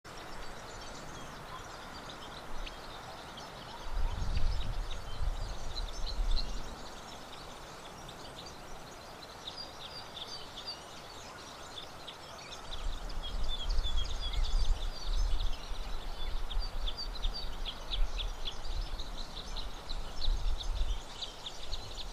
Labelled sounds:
Red Crossbill (Loxia curvirostra)
- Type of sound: call, song
- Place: refugio de la serpiente, estepa, Sevilla, Andalucía, Spain
- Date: 2015-02-23